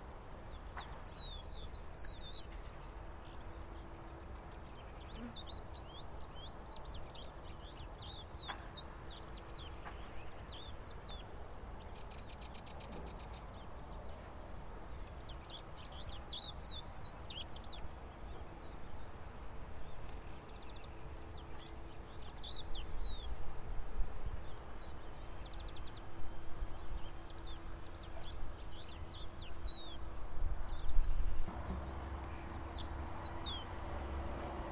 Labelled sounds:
Crested Lark (Galerida cristata)